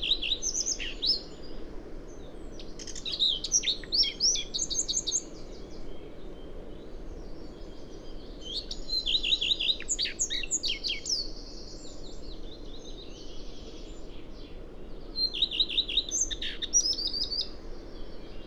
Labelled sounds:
Common Redstart (Phoenicurus phoenicurus)
- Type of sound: song